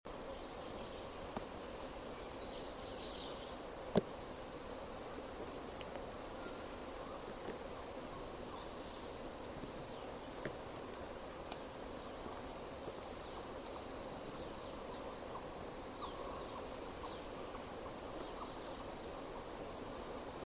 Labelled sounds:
Papuan White-eye (Zosterops novaeguineae)
- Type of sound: call
- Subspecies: wahgiensis
- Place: Rondon Ridge, Mount Hagen, Dei District, Western Highlands Province, Papua New Guinea
- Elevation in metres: 1600
- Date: 2014-04-20 09:00
- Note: Faint recording